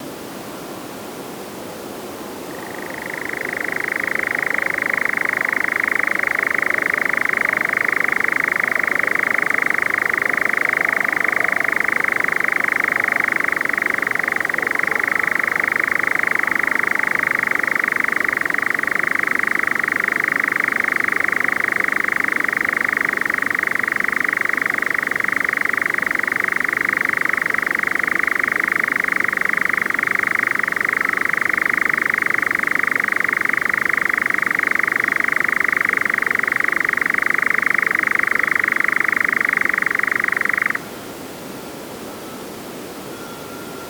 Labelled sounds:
European Nightjar (Caprimulgus europaeus)
- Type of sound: song
- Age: adult
- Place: São Teotónio, Odemira, Beja, Portugal
- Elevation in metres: 110
- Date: 2020-05-06 23:30